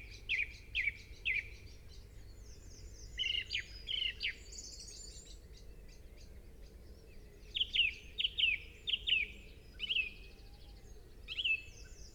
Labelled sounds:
Song Thrush (Turdus philomelos)
- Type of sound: song